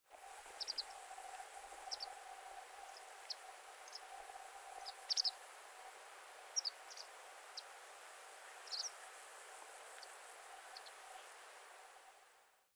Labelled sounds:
White Wagtail (Motacilla alba)
- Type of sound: flight call
- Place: Janowo, Nidzica County, Warminsko-Mazurskie, Poland
- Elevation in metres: 140
- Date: 2016-09-10 18:00